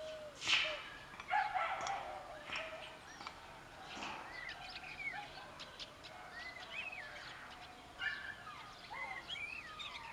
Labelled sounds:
Common Starling (Sturnus vulgaris)
- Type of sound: song